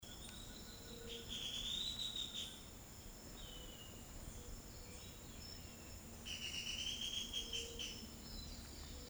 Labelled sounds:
Scale-crested Pygmy Tyrant (Lophotriccus pileatus)
- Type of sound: call
- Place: 17km NW Pedro Vicente Maldonado, Pichincha, Ecuador
- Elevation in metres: 370
- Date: 1997-07-17 08:00
- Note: Natural call from unseen bird